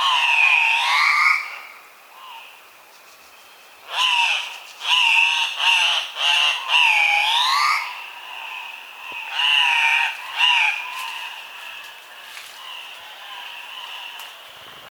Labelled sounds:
Andean Cock-of-the-rock (Rupicola peruvianus)
- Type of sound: call